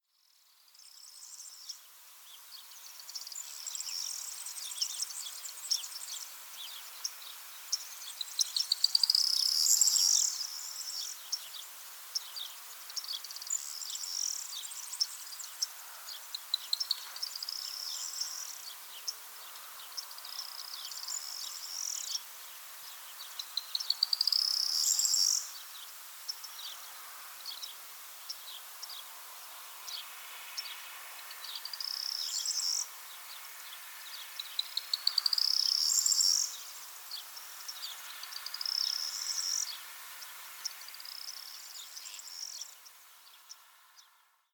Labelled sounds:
Corn Bunting (Emberiza calandra)
- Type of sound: song
- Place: Sant'Egidio alla Vibrata, TE, Italy
- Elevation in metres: 240
- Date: 2017-04-14 19:00